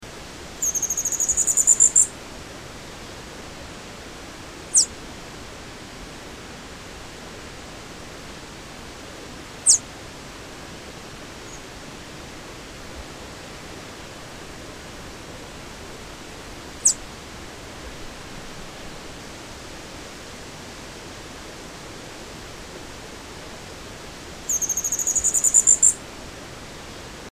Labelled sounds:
Green-capped Tanager (Stilpnia meyerdeschauenseei)
- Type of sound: call
- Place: Rio Inambari below Sandia, Puno, Peru
- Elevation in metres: 1770
- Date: 2009-11-07 10:00